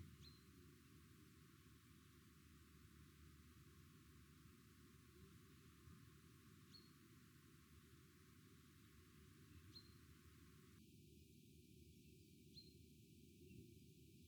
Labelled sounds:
Common Chaffinch (Fringilla coelebs)